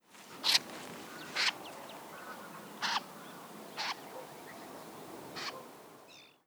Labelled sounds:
Common Snipe (Gallinago gallinago)
- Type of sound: flight call
- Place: Lagunas de Villafáfila (near Villafáfila), Zamora, Castile and León, Spain
- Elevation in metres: 700
- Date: 2023-12-03 14:00